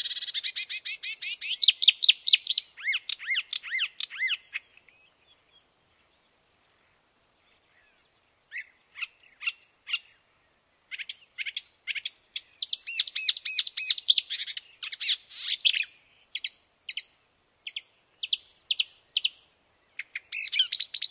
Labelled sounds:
Marsh Warbler (Acrocephalus palustris)